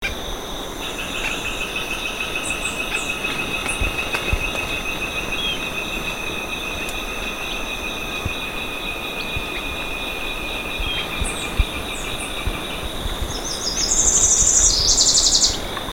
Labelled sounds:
White-crowned Tapaculo (Scytalopus atratus)
- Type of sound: song
- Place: Cerros del Sira, Peru
- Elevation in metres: 1300
- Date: 2010-07-28 11:00